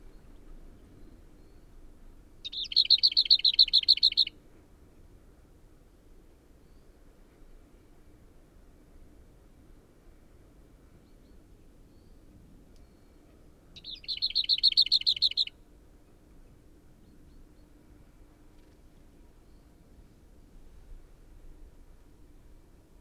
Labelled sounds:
Lesser Whitethroat (Curruca curruca)
- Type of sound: song
- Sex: male
- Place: Ryedale District (near Helperthorpe), North Yorkshire, England, United Kingdom
- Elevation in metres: 80
- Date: 2014-04-14 06:23